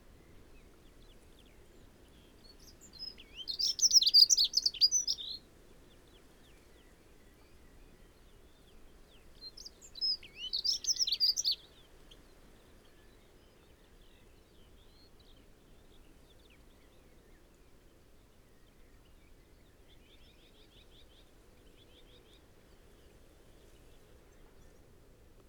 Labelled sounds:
Dunnock (Prunella modularis)
- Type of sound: song
- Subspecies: occidentalis
- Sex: male
- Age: adult
- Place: Ryedale District (near West Lutton), North Yorkshire, England, United Kingdom
- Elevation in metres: 90
- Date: 2021-07-07 07:14